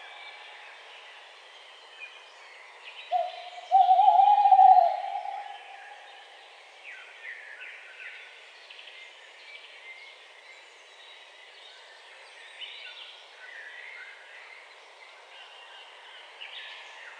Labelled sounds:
Tawny Owl (Strix aluco)
- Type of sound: song